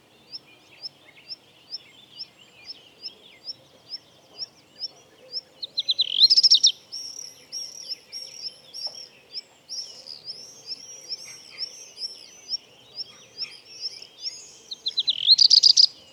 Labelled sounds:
Black Redstart (Phoenicurus ochruros)
- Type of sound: song